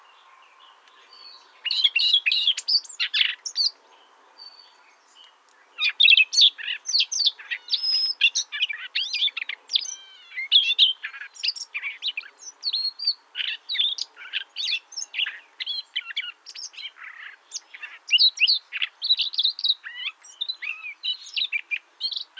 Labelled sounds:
Siberian Rubythroat (Calliope calliope)
- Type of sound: subsong
- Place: Tung Lung Chau, off Clearwater Bay peninsula, Hong Kong, China
- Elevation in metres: 160
- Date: 2020-11-26 08:30
- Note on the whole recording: Dense closed-canopy shrubland. Normalised, 24dB HP filt 1kHz